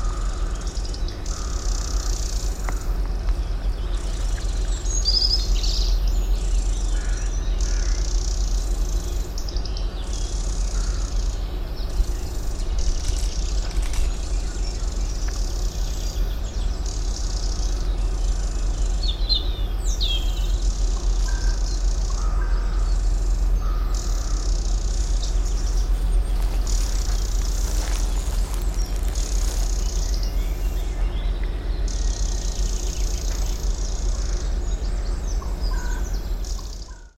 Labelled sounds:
Eurasian Wren (Troglodytes troglodytes)